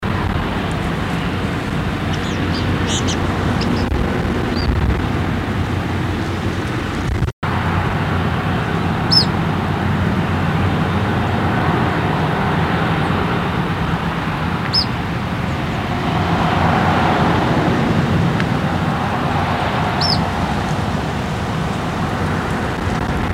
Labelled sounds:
Coopmans's Elaenia (Elaenia brachyptera)
- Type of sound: call, burred call, chase calls, whistled call
- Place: Napo: Río Quijos at El Salado oil pumping station, Ecuador
- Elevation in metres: 1277
- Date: 2012-03-26 10:30